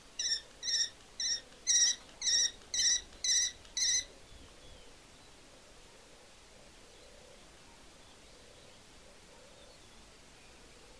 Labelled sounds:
Common Kestrel (Falco tinnunculus)
- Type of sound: call